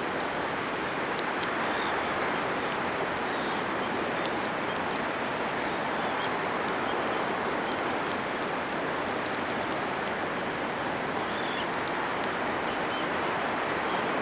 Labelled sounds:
Dunlin (Calidris alpina)